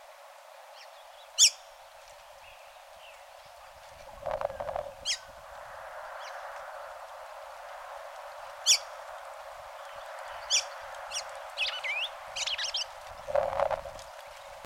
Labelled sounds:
Red-cowled Cardinal (Paroaria dominicana)
- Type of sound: call